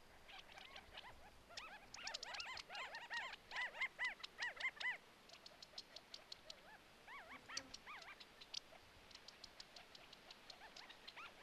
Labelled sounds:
California Quail (Callipepla californica)